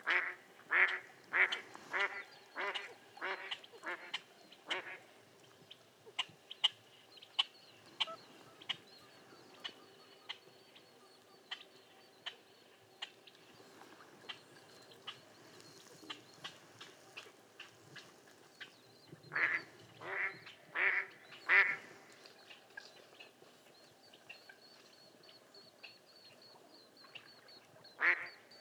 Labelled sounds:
Mexican Duck (Anas diazi)
- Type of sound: call